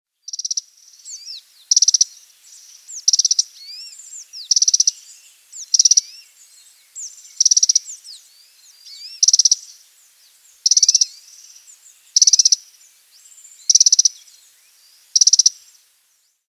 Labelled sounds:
Rufous-breasted Accentor (Prunella strophiata)
- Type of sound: call, song
- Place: Kaghan Valley, Pakistan